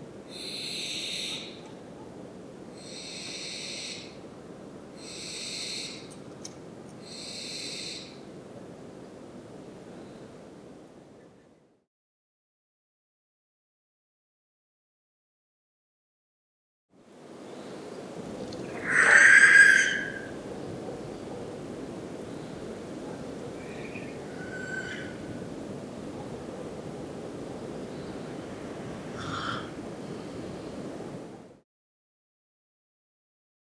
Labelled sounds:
Western Barn Owl (Tyto alba)